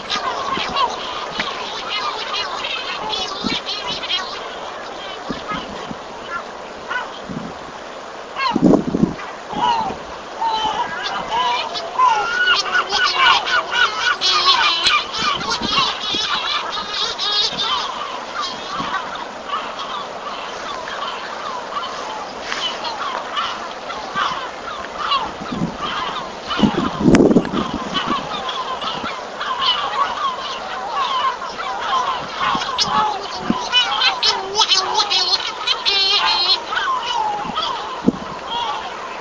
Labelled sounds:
Cory's Shearwater (Calonectris borealis)
- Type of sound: song